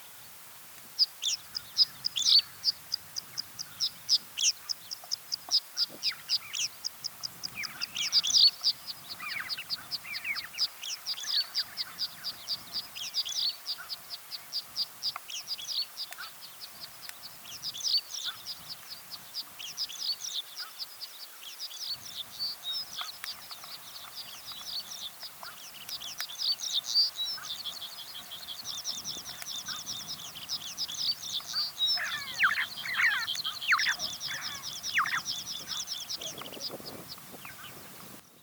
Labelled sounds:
Blyth's Pipit (Anthus godlewskii)
- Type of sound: song